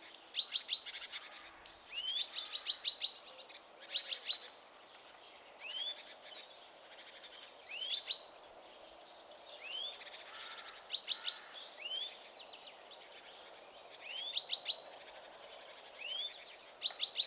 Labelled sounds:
Great Tit (Parus major)